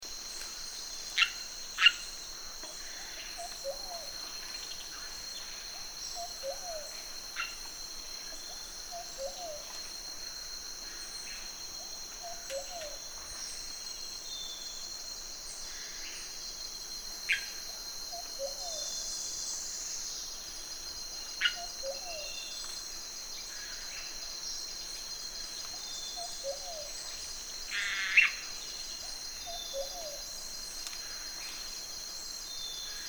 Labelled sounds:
White-crowned Manakin (Pseudopipra pipra)
- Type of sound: call, song
- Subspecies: coracina
- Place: Wildsumaco, 5km NW Guagua Sumaco, Napo, Ecuador
- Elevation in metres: 1350
- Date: 2011-01-27 08:30
- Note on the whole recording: natural vocalization; calls and a few songs of the foothills vocal type in Ecuador, from a few birds at a small lek